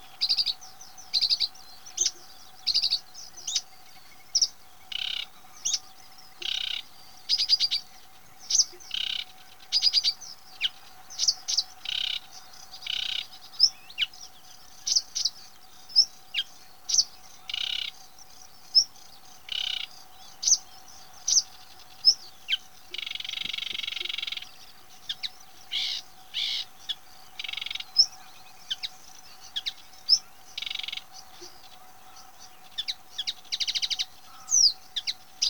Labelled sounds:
Sedge Warbler (Acrocephalus schoenobaenus)